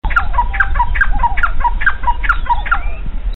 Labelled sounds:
Black-billed Barbet (Lybius guifsobalito)
- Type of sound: duet, song
- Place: Bugungu Airstrip, Murchinson Falls National Park, Uganda
- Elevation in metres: 800
- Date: 2011-07-09 08:08
- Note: Missed out on the babbler-like introduction but got the duetting song